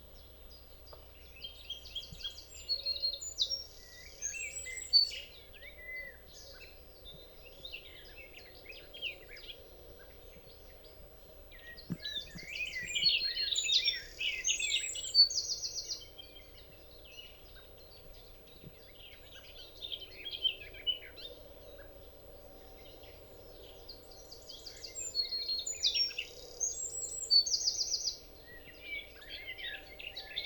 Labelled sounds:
Garden Warbler (Sylvia borin)
- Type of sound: song
- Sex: male
- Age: adult
- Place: Dirinon, Finistère, Bretagne, France
- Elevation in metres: 50
- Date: 2019-06-18 15:00